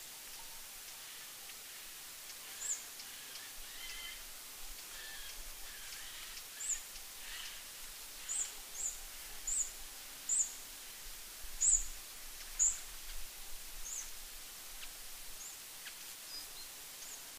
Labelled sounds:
Hawfinch (Coccothraustes coccothraustes)